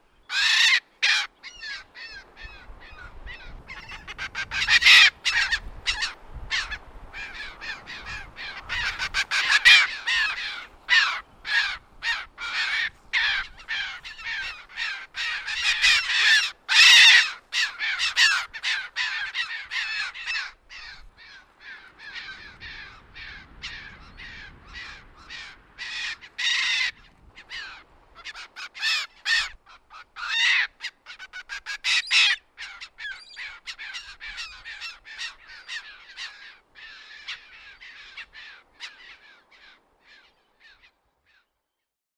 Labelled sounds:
Dolphin Gull (Leucophaeus scoresbii)
- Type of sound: alarm call